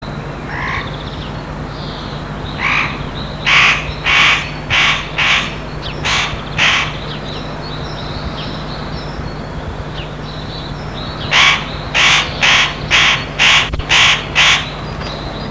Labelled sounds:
Spotted Nutcracker (Nucifraga caryocatactes)
- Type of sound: call
- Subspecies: macrorhynchos
- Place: Jászberény, Hungary
- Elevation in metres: 90
- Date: 2009-03-09